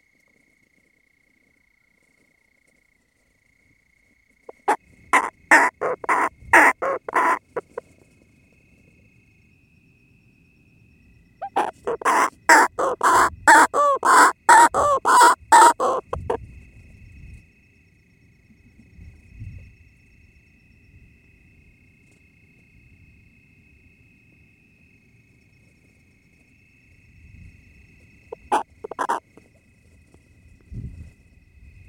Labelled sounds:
Townsend's Shearwater (Puffinus auricularis)
- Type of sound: call